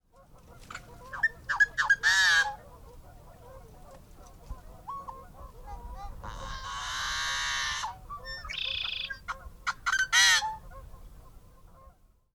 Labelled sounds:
Yellow-headed Blackbird (Xanthocephalus xanthocephalus)
- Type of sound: call
- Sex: male
- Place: Walden Reservoir, Jackson Co., Colorado, United States
- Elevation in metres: 2500
- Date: 2017-04-30 9:27
- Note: Natural vocalization from a water side willow